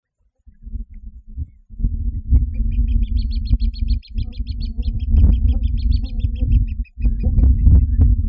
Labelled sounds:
Crowned Hornbill (Lophoceros alboterminatus)
- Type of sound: call
- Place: Mangochi, Southern Region, Malawi
- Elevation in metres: 550
- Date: 2013-12-12 05:00